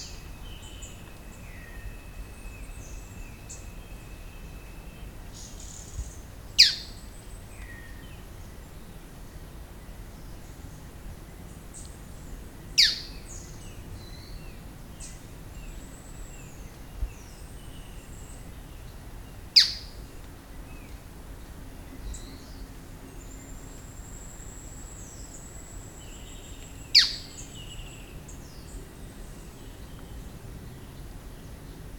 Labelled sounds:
Ash-colored Tapaculo (Myornis senilis)
- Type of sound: call